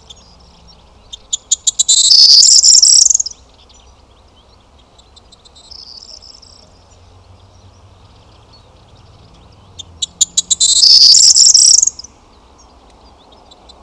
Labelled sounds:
Corn Bunting (Emberiza calandra)
- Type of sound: song